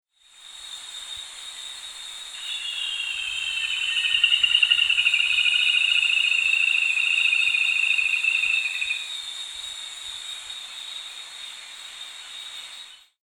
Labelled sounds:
Russet-crowned Crake (Rufirallus viridis)
- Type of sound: song
- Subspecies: brunnescens
- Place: RNA El Paujil, Santander, Colombia
- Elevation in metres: 310
- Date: 2011-02-03 09:30